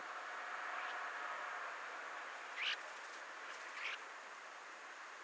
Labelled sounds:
Common Starling (Sturnus vulgaris)
- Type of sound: nocturnal flight call
- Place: Solsonès (near Solsona), Lleida, Catalunya, Spain
- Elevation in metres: 700
- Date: 2020-11-23 06:30